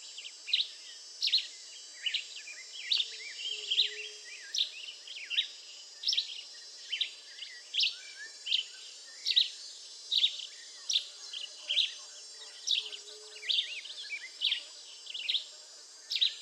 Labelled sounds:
Yellow-green Vireo (Vireo flavoviridis)
- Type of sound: song